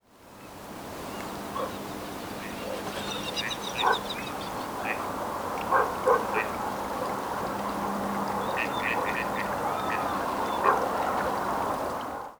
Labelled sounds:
Gadwall (Mareca strepera)
- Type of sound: call
- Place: Luz de Tavira, Tavira, Faro District, Portugal
- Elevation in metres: 0
- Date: 2023-01-23 18:22